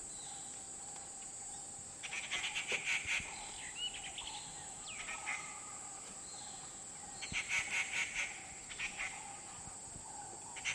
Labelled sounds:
Rufous Treepie (Dendrocitta vagabunda)
- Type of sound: call